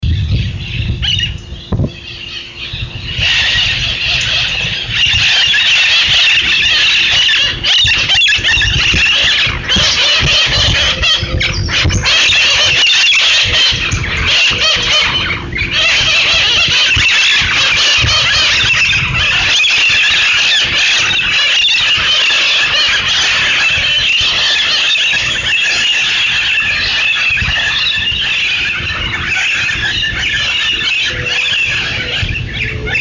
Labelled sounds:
Red-masked Parakeet (Psittacara erythrogenys)
- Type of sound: flight call
- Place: Quebrada Negrahuasi, Laquipampa, Peru
- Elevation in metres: 600
- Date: 2007-12-19 9:20
- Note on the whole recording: Sevelar birds involved, maybe 20